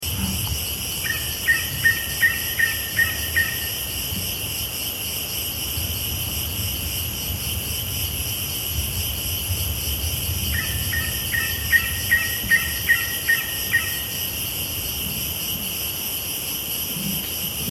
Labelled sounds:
Greater Racket-tailed Drongo (Dicrurus paradiseus)
- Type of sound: song
- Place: Tambon Pak Chong, Amphoe Lom Sak, Chang Wat Phetchabun, Thailand
- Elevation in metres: 950
- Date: 2015-05-07 15:30